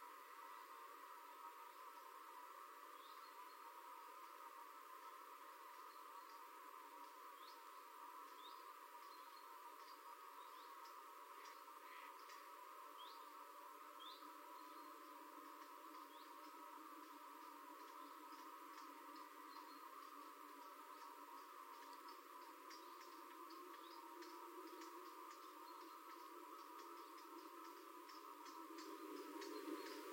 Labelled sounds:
Eurasian Blackcap (Sylvia atricapilla)